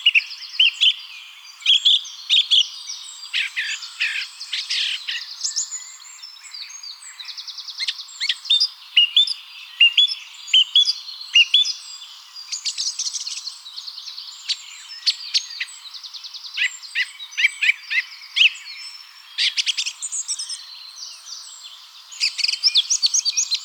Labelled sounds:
Song Thrush (Turdus philomelos)
- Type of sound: song